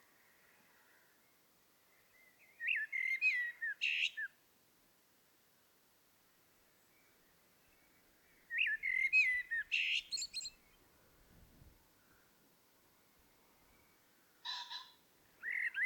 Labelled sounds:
Common Blackbird (Turdus merula)
- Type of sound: song